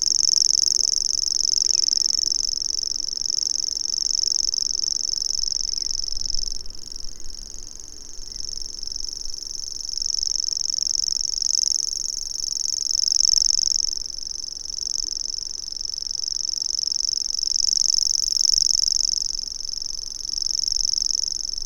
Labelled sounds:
Common Grasshopper Warbler (Locustella naevia)
- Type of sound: song